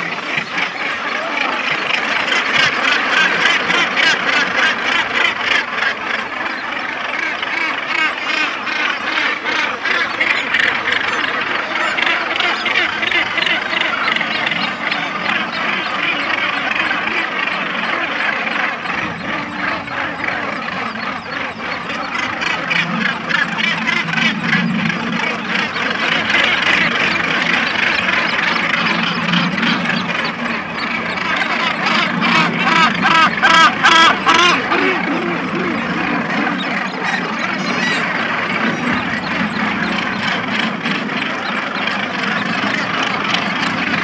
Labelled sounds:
Northern Gannet (Morus bassanus)
- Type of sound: call